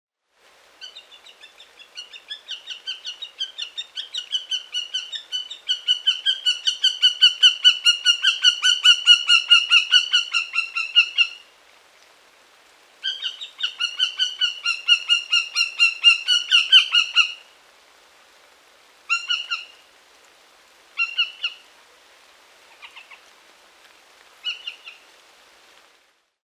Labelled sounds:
Western Marsh Harrier (Circus aeruginosus)
- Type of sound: alarm call, flight call
- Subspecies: aeruginosus
- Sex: female
- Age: adult
- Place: Kiskunhalas, Kiskunhalas District, Bács-Kiskun, Hungary
- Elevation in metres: 130
- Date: 2020-08-13 09:00
- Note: Alarm call of the female Marsh Hairier on White-tailed Eagle sitting on the tree in the rain. Male of Marsh Hairier in 0:22.759